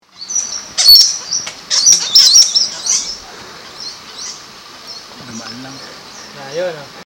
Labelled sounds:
Montane Racket-tail (Prioniturus montanus)
- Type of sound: flight call
- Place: Mt. Pulag National Park, Philippines
- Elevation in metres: 2700
- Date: 2014-01-02 15:30
- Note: The bird was flying fast through the mossy forest blanketing the slopes of the mountain. It was near the grasslands of the plateau. The birds was identified through the descriptions of the guide and also based on the altitude where the recording was made